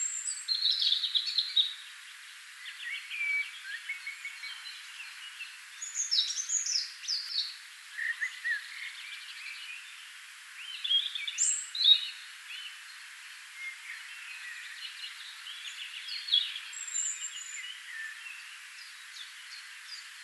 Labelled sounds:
European Robin (Erithacus rubecula)
- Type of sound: song